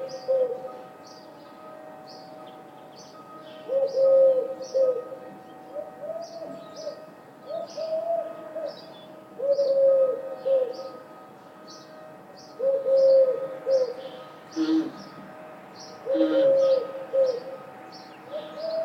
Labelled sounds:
Eurasian Collared Dove (Streptopelia decaocto)
- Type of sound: song